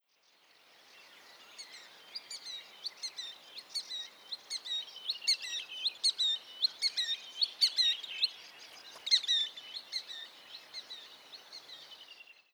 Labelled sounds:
Green Sandpiper (Tringa ochropus)
- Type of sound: song
- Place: Palupõhja, Puhja Parish, Tartu maakond, Estonia
- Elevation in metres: 40
- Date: 2022-06-17 08:30